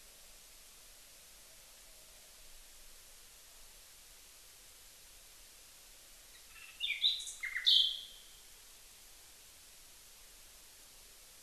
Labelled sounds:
Common Nightingale (Luscinia megarhynchos)
- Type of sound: song